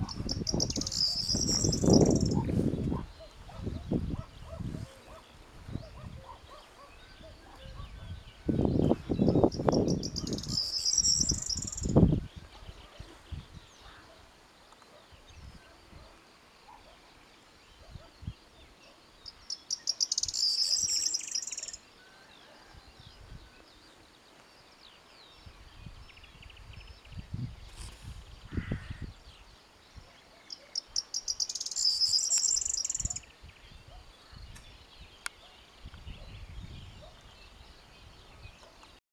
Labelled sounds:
Corn Bunting (Emberiza calandra)
- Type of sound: song